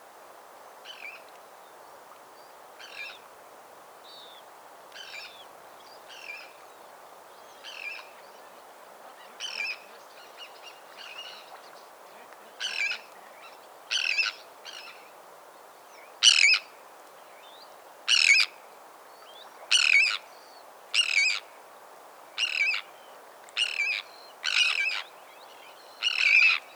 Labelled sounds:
Sandwich Tern (Thalasseus sandvicensis)
- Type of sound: flight call